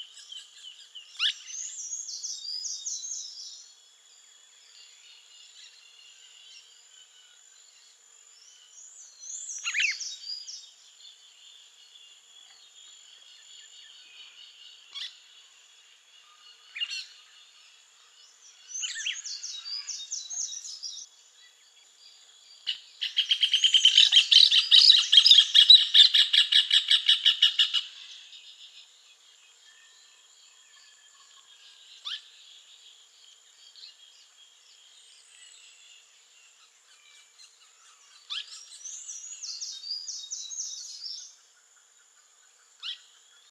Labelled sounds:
Red-crested Cardinal (Paroaria coronata)